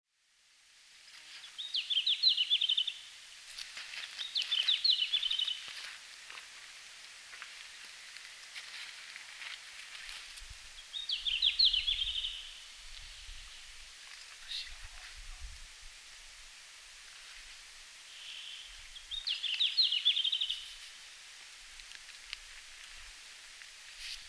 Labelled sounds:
Red-flanked Bluetail (Tarsiger cyanurus)
- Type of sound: song
- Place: Kuhmo, Kehys-Kainuu, Kainuu, Finland
- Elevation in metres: 220
- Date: 2019-06-17 17:00